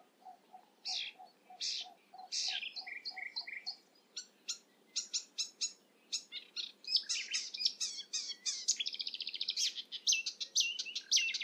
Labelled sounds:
Marsh Warbler (Acrocephalus palustris)
- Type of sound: song